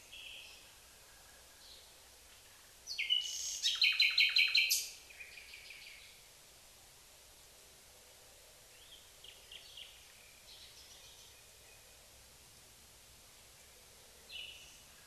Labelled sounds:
Common Nightingale (Luscinia megarhynchos)
- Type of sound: song